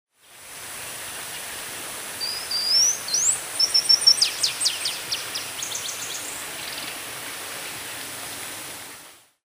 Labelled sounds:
Shiny Cowbird (Molothrus bonariensis)
- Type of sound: song
- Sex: male
- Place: Flamingo, Everglades National Park, Florida, United States
- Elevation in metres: 0
- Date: 2016-04-24 09:49
- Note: perhaps in flight, I lost sight of it at that time, seen previously